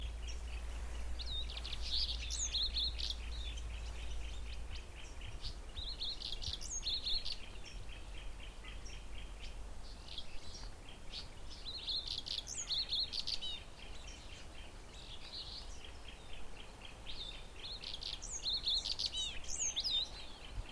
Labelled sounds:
Brimstone Canary (Crithagra sulphurata)
- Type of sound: song
- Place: Bontebok National Park, Western Cape, South Africa
- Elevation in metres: 110
- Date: 2014-08-13 10:30